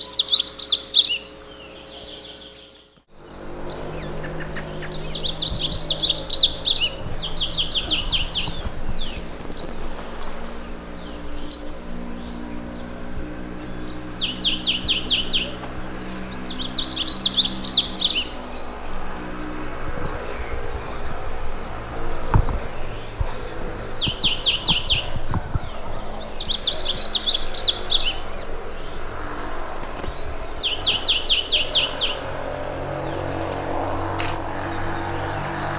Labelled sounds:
Goldman's Warbler (Setophaga goldmani)
- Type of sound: song